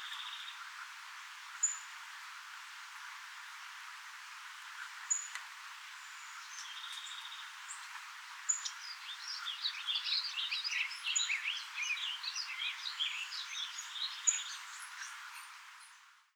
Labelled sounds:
Warbling Vireo (Vireo gilvus)
- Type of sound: song